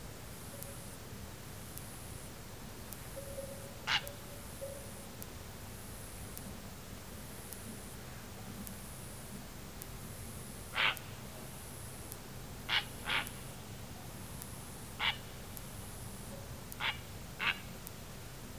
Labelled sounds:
Purple Heron (Ardea purpurea)
- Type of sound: nocturnal flight call